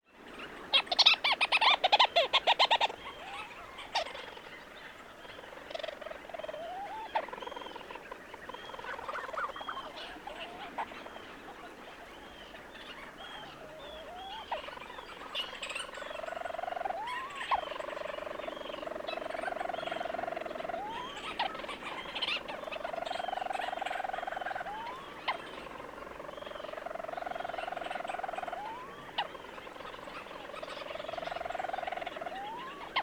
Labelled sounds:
Leach's Storm Petrel (Hydrobates leucorhous)
- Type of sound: call, song
- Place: Country Island, Nova Scotia, Canada
- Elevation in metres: 10
- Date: 2022-06-07